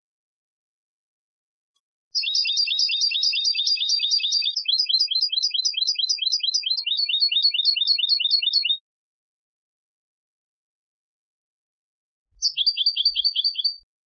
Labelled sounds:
European Goldfinch (Carduelis carduelis)
- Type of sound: song